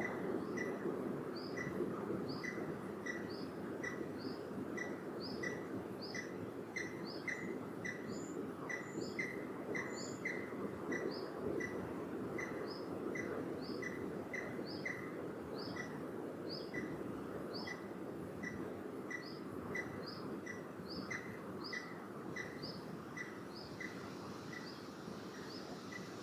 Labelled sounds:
Grey-headed Woodpecker (Picus canus)